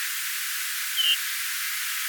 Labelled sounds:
Veery (Catharus fuscescens)
- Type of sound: nocturnal flight call
- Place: Rahway, Union County, New Jersey, United States
- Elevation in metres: 10
- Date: 2021-05-15 21:30
- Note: NFC recording for eight hours. Suburban area